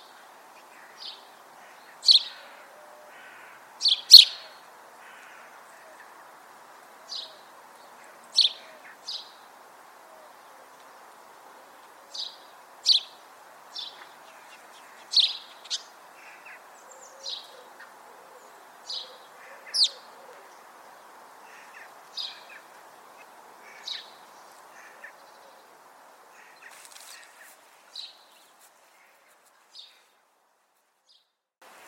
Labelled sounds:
House Sparrow (Passer domesticus)
- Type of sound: call